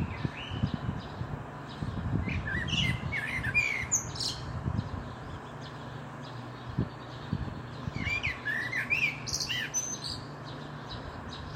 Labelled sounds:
Common Blackbird (Turdus merula)
- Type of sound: song